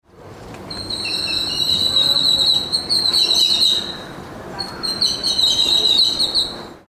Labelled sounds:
Yellow-billed Babbler (Argya affinis)
- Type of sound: call
- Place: Bangaluru, Karnataka, India
- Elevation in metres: 920
- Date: 2007-01-04
- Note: Chorus by family group in suburban garden